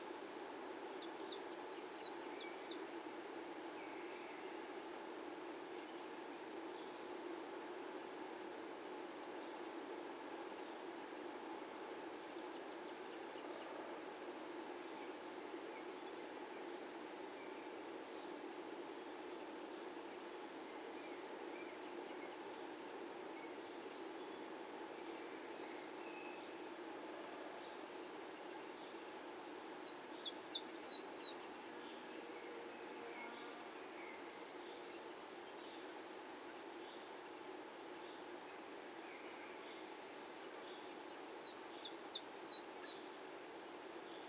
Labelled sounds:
Common Chiffchaff (Phylloscopus collybita)
- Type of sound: song
- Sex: male
- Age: adult
- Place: Dubrava, Brescki rajon, Brest Region, Belarus
- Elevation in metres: 160
- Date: 2023-04-24 19:44